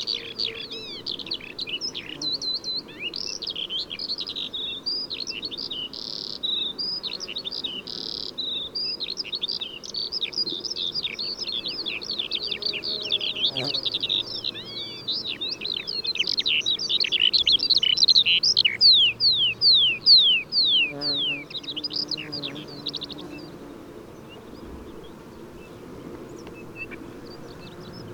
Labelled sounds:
Eurasian Skylark (Alauda arvensis)
- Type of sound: song